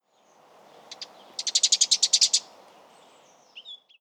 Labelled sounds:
Eurasian Tree Sparrow (Passer montanus)
- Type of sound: call
- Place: Gérone (near Albi), Tarn, Occitanie, France
- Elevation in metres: 180
- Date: 2020-04-09 14:00